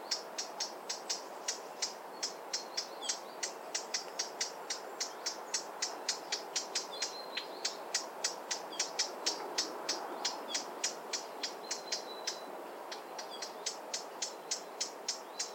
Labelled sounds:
Eurasian Blackcap (Sylvia atricapilla)